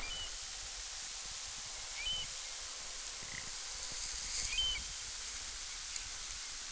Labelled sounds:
Eurasian Stone-curlew (Burhinus oedicnemus)
- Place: Comarca de Alhama (near Ácula), Granada, Andalucía, Spain
- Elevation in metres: 750
- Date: 2021-08-01 08:30